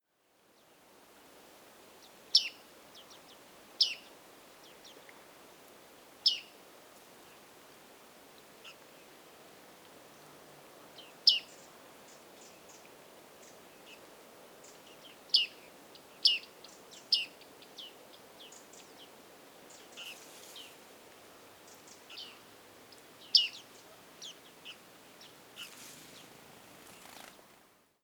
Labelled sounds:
Bearded Reedling (Panurus biarmicus)
- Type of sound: call
- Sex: female, male
- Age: adult
- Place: Gmina Milicz, milicki, Dolnośląskie, Poland
- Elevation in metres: 100
- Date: 2020-10-24 12:38
- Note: Fish pond, ME 66, ZOOM H5